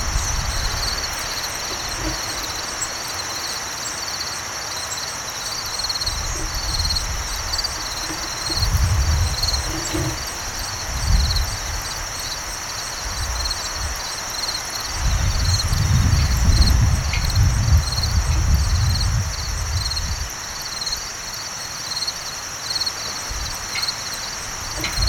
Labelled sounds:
Red-winged Blackbird (Agelaius phoeniceus)
- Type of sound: call